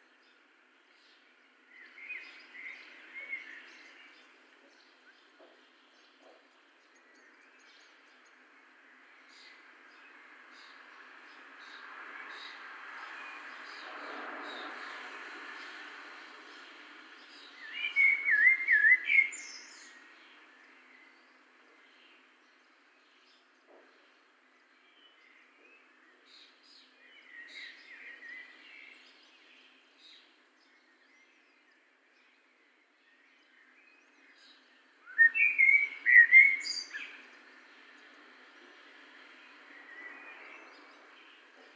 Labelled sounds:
Common Blackbird (Turdus merula)